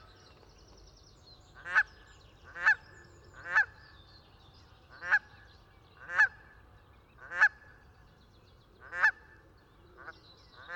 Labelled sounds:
Canada Goose (Branta canadensis)
- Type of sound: call